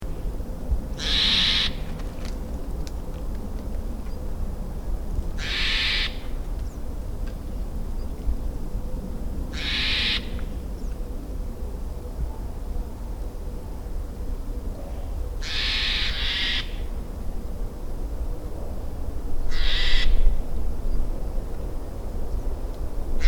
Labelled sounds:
Steller's Jay (Cyanocitta stelleri)
- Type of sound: song
- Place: AM Mexico El Tepozan park
- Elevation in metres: 2600
- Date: 2011-01-16 11:00